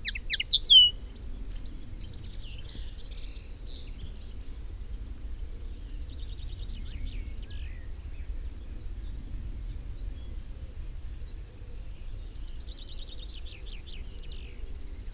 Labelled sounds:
Common Linnet (Linaria cannabina)
- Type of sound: song